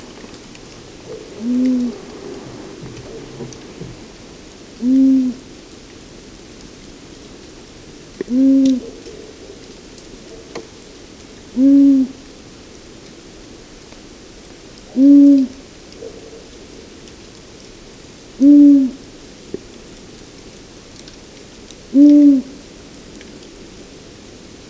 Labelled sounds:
Long-eared Owl (Asio otus)
- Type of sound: song
- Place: Rimbo, Stockholms län, Sweden
- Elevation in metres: 20
- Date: 2021-02-14 19:26
- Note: Came flying across, sat down in trees next to me and started hooting. This male Asio otus song is constituted by a sequence of hoots, the sequence starting with low pitched quieter hoots, increasing to higher pitched louder hoots. Similarly structured songs are found in the recording set Male Asio otus song sequences